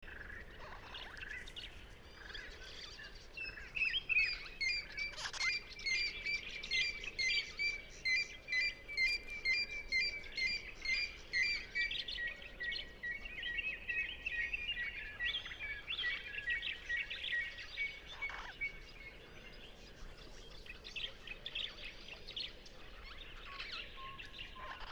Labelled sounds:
African Grey Hornbill (Lophoceros nasutus)
- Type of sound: song
- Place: Fatick, Fatick, Senegal
- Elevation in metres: 0
- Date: 2007-01-31 08:30